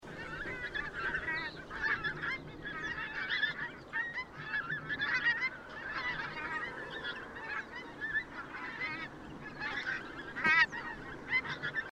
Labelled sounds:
Pink-footed Goose (Anser brachyrhynchus)
- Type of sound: flight call
- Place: Great Britain (near Burnham Overy Staithe), Norfolk, England, United Kingdom
- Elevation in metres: 10
- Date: 2019-10-18 08:00